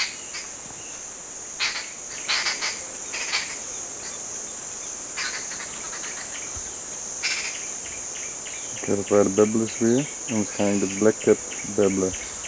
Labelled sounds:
Blackcap Babbler (Turdoides reinwardtii)
- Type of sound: song